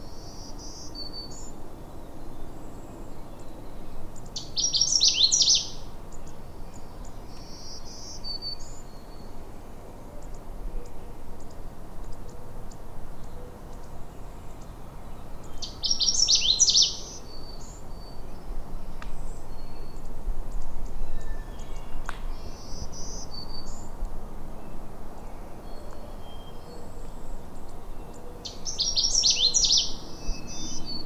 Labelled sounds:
Canada Warbler (Cardellina canadensis)
- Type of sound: song